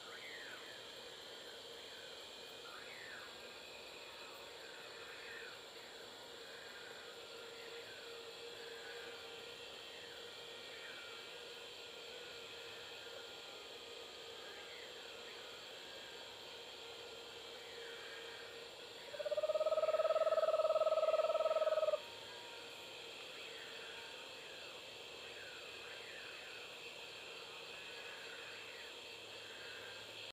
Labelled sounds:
Eastern Screech Owl (Megascops asio)
- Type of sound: song